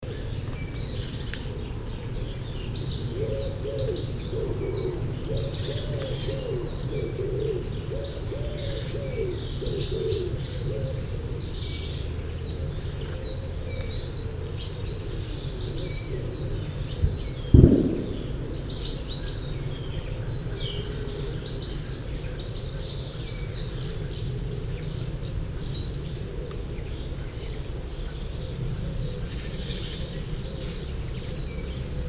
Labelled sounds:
Spotted Flycatcher (Muscicapa striata)
- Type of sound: begging call
- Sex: male
- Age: juvenile
- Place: Ryedale District (near West Lutton), North Yorkshire, England, United Kingdom
- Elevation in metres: 110
- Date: 2011-08-04 15:10